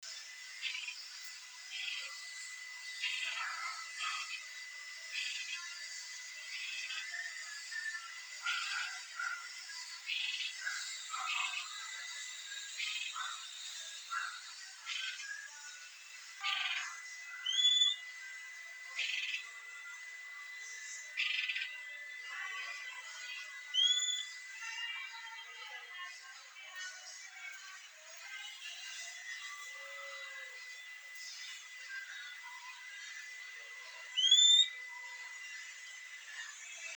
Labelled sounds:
House Wren (Troglodytes aedon)
- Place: Los Esteros (near Manta), Manta, Manabí, Ecuador
- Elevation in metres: 20
- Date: 2022-07-07 16:09
- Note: Grabación filtrada en frecuencias graves